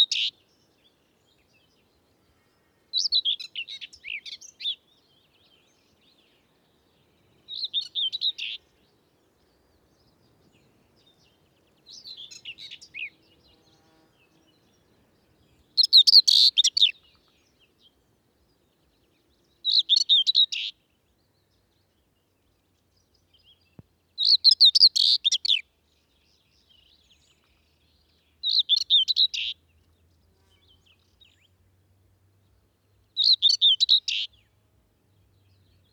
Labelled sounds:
Common Whitethroat (Curruca communis)
- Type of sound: song